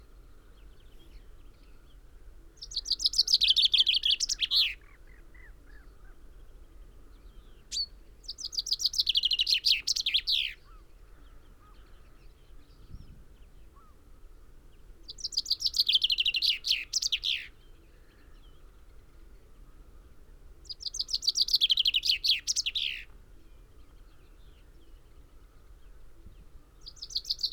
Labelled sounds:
Common Chaffinch (Fringilla coelebs)
- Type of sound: call, song
- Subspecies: coelebs
- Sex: male
- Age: adult
- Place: Ryedale District, (near Helperthorpe), North Yorkshire, England, United Kingdom
- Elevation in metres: 90
- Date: 2021-03-07 07:26